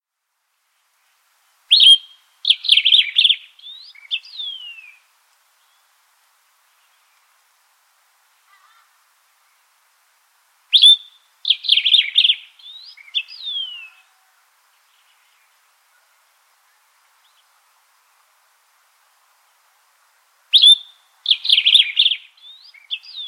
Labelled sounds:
Sombre Greenbul (Andropadus importunus)
- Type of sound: song
- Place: Port Alfred, Eastern Cape, South Africa
- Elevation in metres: 0
- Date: 2017-05-13 15:02
- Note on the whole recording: Bird calling from within dune bush, later perching on top of tree